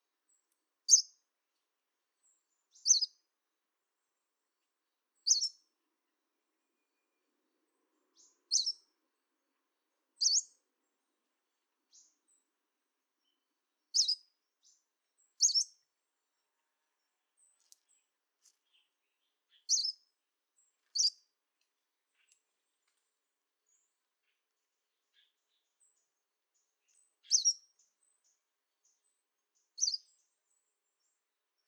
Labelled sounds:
Hume's Leaf Warbler (Phylloscopus humei)
- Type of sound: call
- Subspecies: mandellii
- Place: Pak Sha O, Sai Kung District, New Territories, Hong Kong, China
- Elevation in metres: 70
- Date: 2021-12-08 11:30
- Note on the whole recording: Evergreen broadleaf secondary forest. Normalised, 10dB NR 12dB HP 1kHz